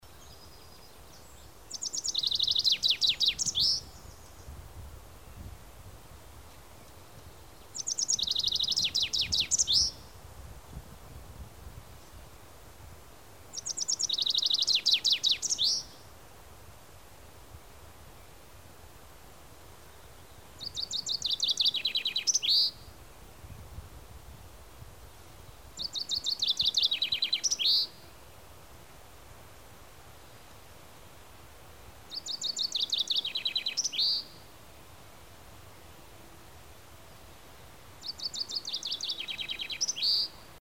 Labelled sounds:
Common Chaffinch (Fringilla coelebs)
- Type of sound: song
- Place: Dooibroek, Sint-Michielsgestel, Noord-Brabant, Netherlands
- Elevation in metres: 0
- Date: 2009-05-16 10:00